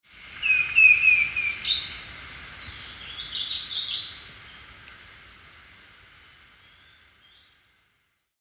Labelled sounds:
Black-and-white Becard (Pachyramphus albogriseus)
- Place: Cachí, Cartago Province, Costa Rica
- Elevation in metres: 1500
- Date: 2023-04-18 09:00